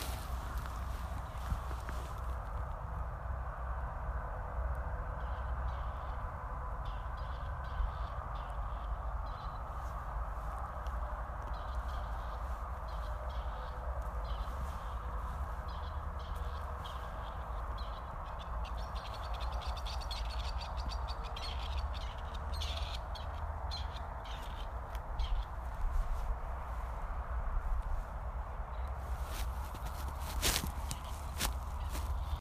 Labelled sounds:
Grey Partridge (Perdix perdix)
- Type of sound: song
- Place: Olomouc, Olomouc, Olomoucký kraj, Czech Republic
- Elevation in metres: 260
- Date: 2018-01-30 17:30